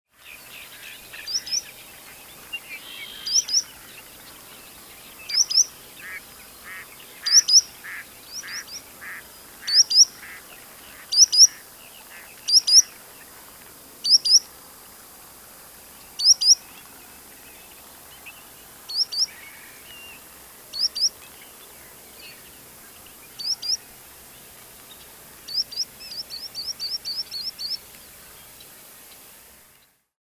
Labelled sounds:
Solitary Sandpiper (Tringa solitaria)
- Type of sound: flight call, flight song
- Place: River Lakes Conservation Area near Viera, Brevard Co, Florida, United States
- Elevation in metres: 0
- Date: 2017-04-26 09:19